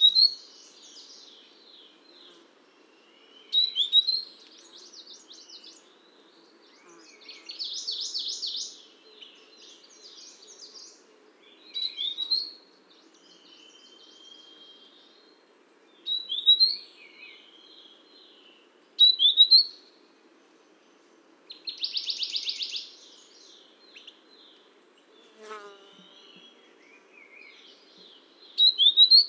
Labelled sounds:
Grey-headed Canary-flycatcher (Culicicapa ceylonensis)
- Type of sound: song